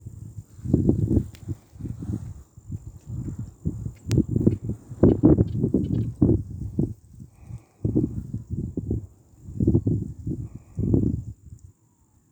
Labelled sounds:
Ticking Doradito (Pseudocolopteryx citreola)
- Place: Laguna Paiva, La Capital, Santa Fe, Argentina
- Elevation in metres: 20
- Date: 2019-11-03 08:00